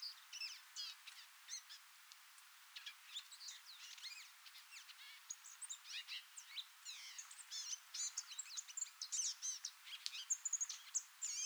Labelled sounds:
Blue-grey Gnatcatcher (Polioptila caerulea)